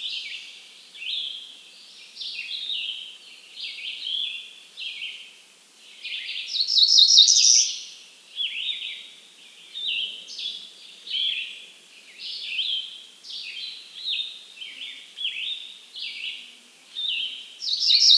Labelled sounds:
Cerulean Warbler (Setophaga cerulea)
- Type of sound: song